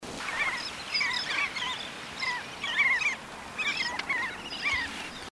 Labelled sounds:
Crab-plover (Dromas ardeola)
- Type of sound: flight call
- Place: Nosy Ve, Madagascar
- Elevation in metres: 0
- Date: 2013-12-27 07:30
- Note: several birds in flight